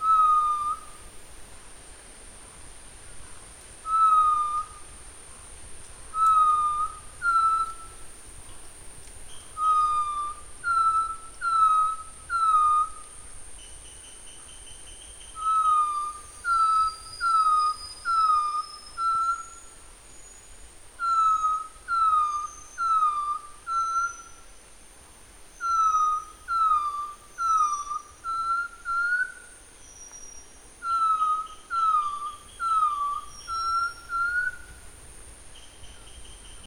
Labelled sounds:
Tawny-faced Quail (Rhynchortyx cinctus)
- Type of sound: call